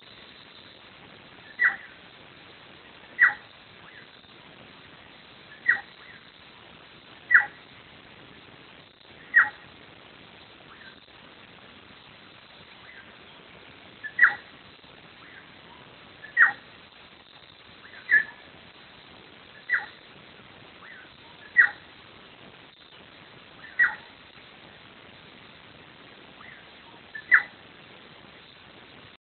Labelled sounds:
Black-headed Oriole (Oriolus larvatus)
- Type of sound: call